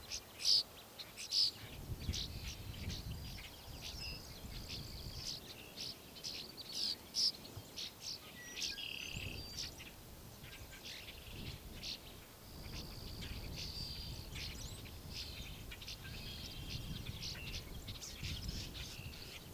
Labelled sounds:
Northern Rough-winged Swallow (Stelgidopteryx serripennis)